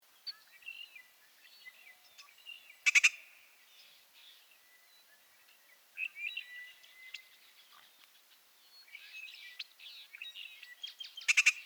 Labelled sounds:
Great-tailed Grackle (Quiscalus mexicanus)
- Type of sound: song
- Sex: male
- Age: adult
- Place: Cibola National Wildlife Refuge (near Cibola), La Paz County, Arizona, United States
- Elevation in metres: 70
- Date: 2020-05-24 05:30
- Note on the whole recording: About 15m away in marshy irrigation canal